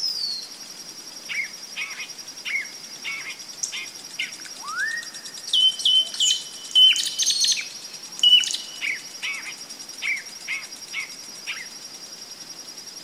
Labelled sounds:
Yellow-tailed Oriole (Icterus mesomelas)
- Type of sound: song